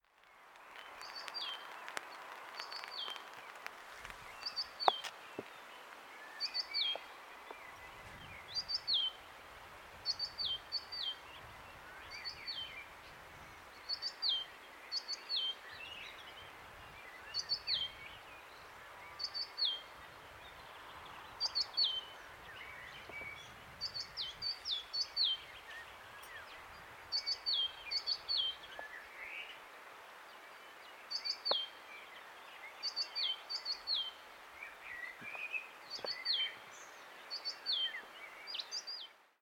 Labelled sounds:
Rufous-naped Tit (Periparus rufonuchalis)
- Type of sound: song?
- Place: road from ski lift to Beldersoy Hotel, Chimgan Hills, Uzbekistan
- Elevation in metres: 1600
- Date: 2019-06-06 11:30